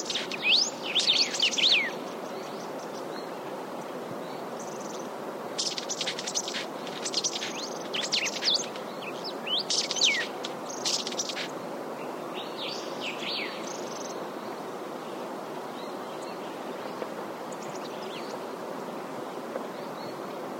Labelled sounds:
Red-tailed Comet (Sappho sparganurus)
- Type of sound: song